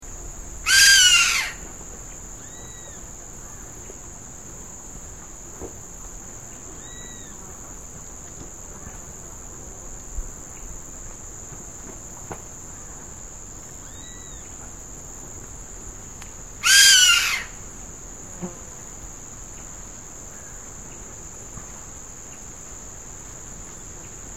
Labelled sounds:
Black Caracara (Daptrius ater)
- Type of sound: call
- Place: Florida, Noel Kempff Mercado NP, Santa Cruz, Bolivia
- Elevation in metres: 200
- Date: 1993-04-21 9:15